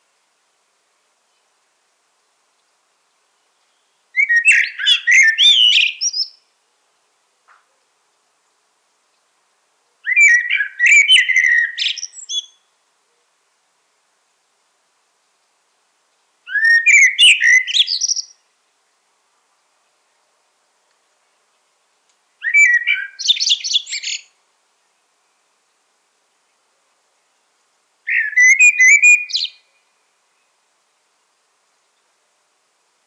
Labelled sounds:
Common Blackbird (Turdus merula)
- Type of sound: song